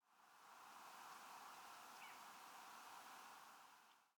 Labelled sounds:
Little Bittern (Ixobrychus minutus)
- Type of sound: nocturnal flight call
- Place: Panazol, Haute-Vienne, Nouvelle-Aquitaine, France
- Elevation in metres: 300
- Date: 2021-09-11 22:49